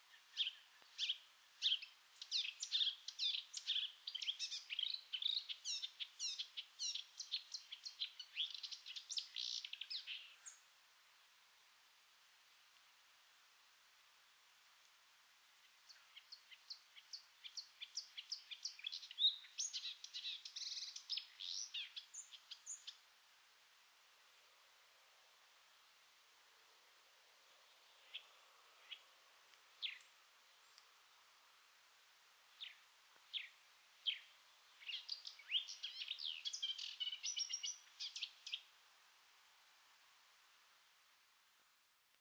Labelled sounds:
Marsh Warbler (Acrocephalus palustris)
- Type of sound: song